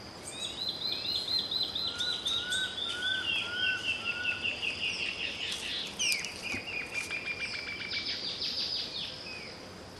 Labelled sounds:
Black-faced Antbird (Myrmoborus myotherinus)
- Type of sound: call, song
- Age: adult
- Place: Trilha do rio - Flona de Carajás - Parauapebas, Pará, Brazil
- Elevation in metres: 150
- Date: 2023-09-07 6:41
- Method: in the hand